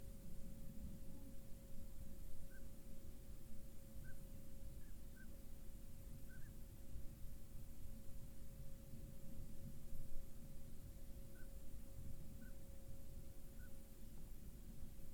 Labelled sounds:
Northern Pintail (Anas acuta)
- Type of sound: call, flight call, nocturnal flight call
- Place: Flamborough, East Riding of Yorkshire, England, United Kingdom
- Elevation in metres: 50
- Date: 2021-04-03 23:16